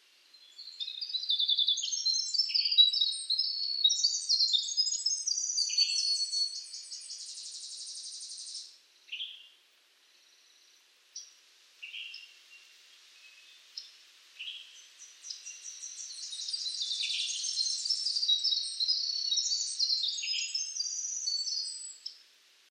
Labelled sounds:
Winter Wren (Troglodytes hiemalis)
- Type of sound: song